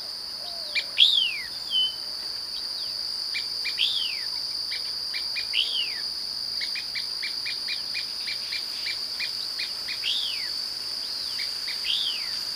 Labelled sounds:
Couch's Kingbird (Tyrannus couchii)
- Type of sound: song